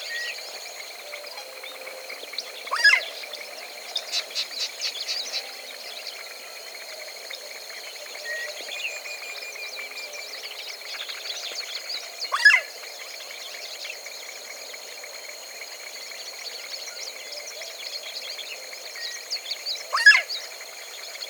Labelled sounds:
Elegant Quail (Callipepla douglasii)
- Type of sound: song